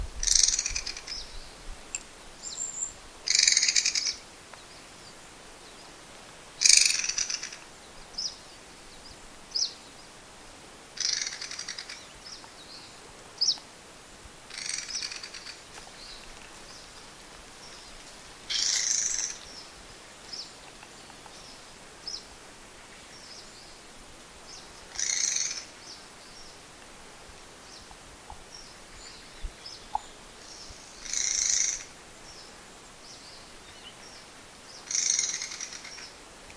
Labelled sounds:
Mistle Thrush (Turdus viscivorus)
- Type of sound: call
- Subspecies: bonapartei
- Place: Ürümqi, Xinjiang, China
- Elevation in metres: 2700
- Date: 2016-07-01 09:30